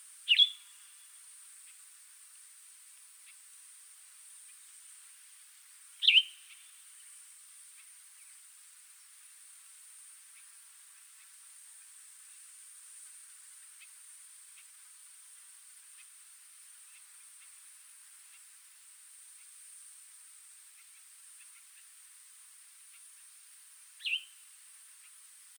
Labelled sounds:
Grey Vireo (Vireo vicinior)
- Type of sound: song